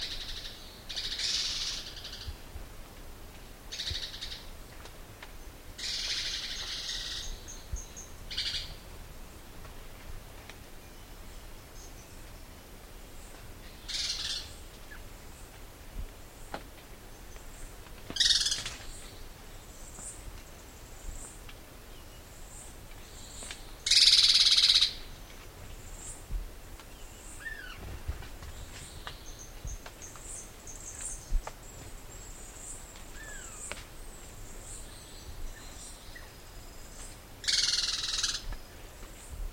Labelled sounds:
Zeledon's Antbird (Percnostola zeledoni)